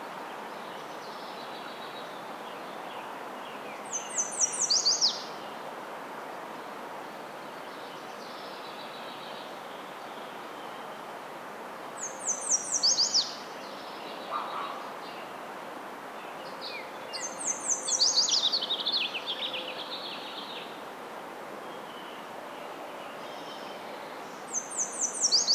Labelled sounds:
American Yellow Warbler (Setophaga aestiva)
- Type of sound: song